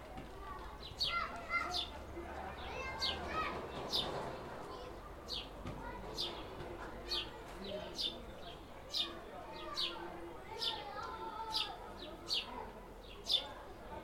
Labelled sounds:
House Sparrow (Passer domesticus)
- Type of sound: call